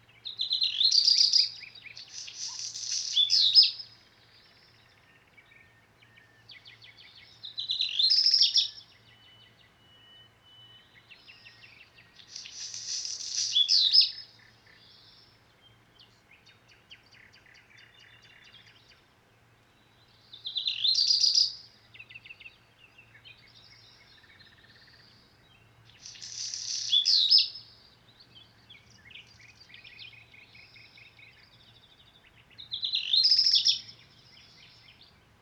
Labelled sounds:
Black Redstart (Phoenicurus ochruros)
- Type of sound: song